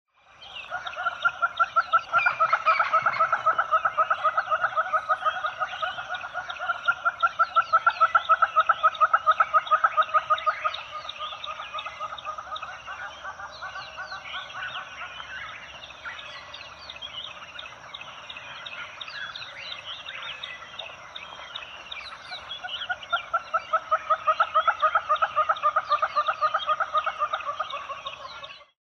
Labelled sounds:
Southern Yellow-billed Hornbill (Tockus leucomelas)